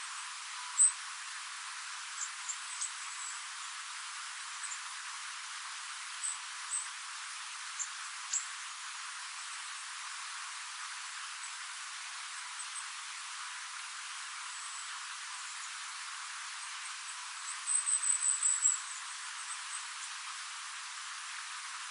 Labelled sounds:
Eurasian Blue Tit (Cyanistes caeruleus)
- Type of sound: call